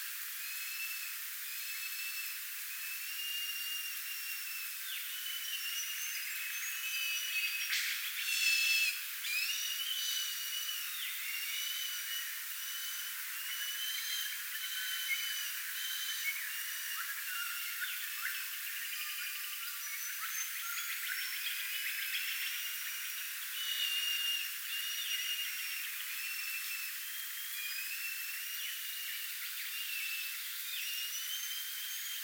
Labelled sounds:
Square-tailed Kite (Lophoictinia isura)
- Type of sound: call